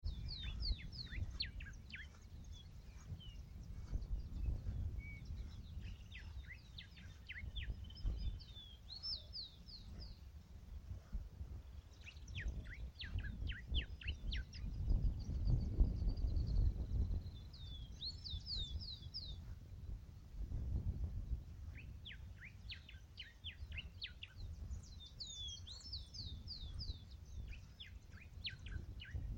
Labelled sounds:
Yellow Cardinal (Gubernatrix cristata)
- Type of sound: song
- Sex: male
- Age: adult
- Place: Barra do Quaraí, Rio Grande do Sul, Brazil
- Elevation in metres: 60
- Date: 2019-09-27 18:00